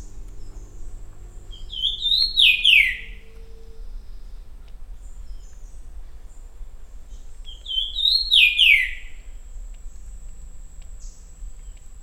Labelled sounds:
Sumichrast's Wren (Hylorchilus sumichrasti)
- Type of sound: song